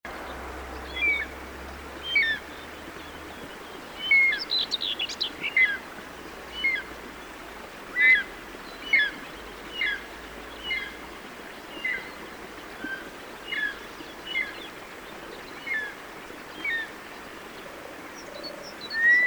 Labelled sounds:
Short-toed Snake Eagle (Circaetus gallicus)
- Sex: male
- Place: Ardãos, Boticas, Vila Real, Portugal
- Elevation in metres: 600
- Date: 2016-05-15 08:30